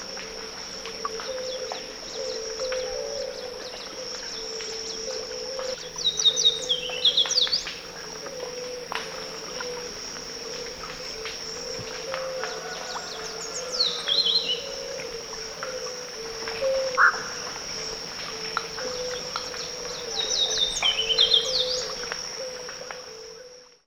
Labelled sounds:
Mangrove Warbler (Setophaga petechia)
- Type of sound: song